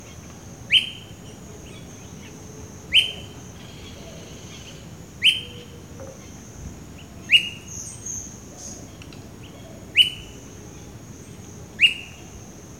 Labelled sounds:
Brown-crested Flycatcher (Myiarchus tyrannulus)
- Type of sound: call
- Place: Road to Playa Camaronal, Estrada, Provincia de Guanacaste, Costa Rica
- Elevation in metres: 30
- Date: 2018-11-22 06:00
- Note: The bird was seen well during recording and photographed; perched on a low utility wire on a rural road; mix of clearings, disturbed areas, minimal dwellings and secondary forest